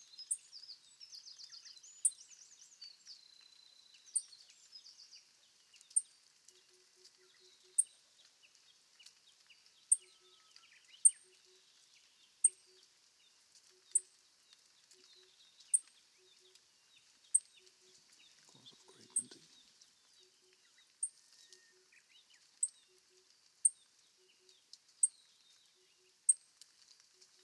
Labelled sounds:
Grey Bunting (Emberiza variabilis)
- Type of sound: call